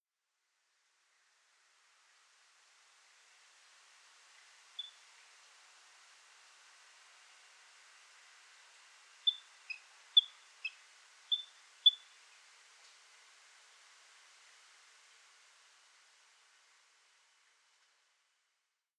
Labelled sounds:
Little Grebe (Tachybaptus ruficollis)
- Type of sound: flight call
- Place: Arnhem, Arnhem, Gelderland, Netherlands
- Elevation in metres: 10
- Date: 2018-06-27 00:22